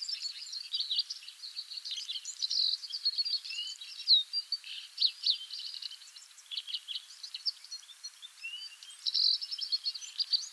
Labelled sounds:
Lawrence's Goldfinch (Spinus lawrencei)